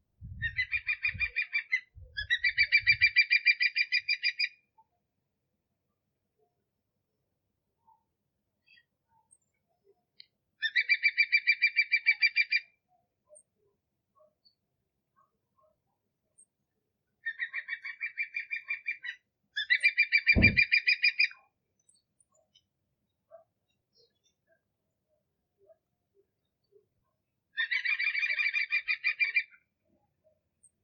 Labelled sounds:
Black-chested Buzzard-Eagle (Geranoaetus melanoleucus)
- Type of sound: call
- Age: adult
- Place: Villa Paraisito, Villa Ecológica, Alto Selva Alegre, Arequipa, Arequipa, Peru
- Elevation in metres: 2500
- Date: 2020-06-14 08:00
- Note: There were two birds, one was perching over a energy power tower and the other one was flying around. The audio was edited by reducing the background sound. There were some dogs barking and a car engine on, but the latters are not much noticeable. After the recording, another one showed up and the three of them flew away towards the river